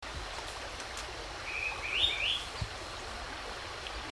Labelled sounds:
Helmeted Manakin (Antilophia galeata)
- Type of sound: call
- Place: Dianópolis, Tocantins State, Brazil
- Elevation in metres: 600
- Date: 2008-05-19 07:10